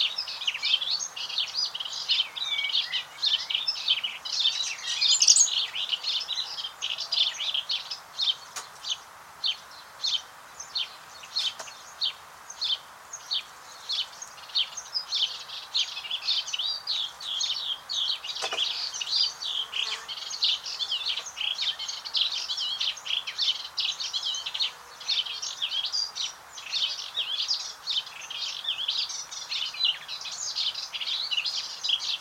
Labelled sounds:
Melodious Warbler (Hippolais polyglotta)
- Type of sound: song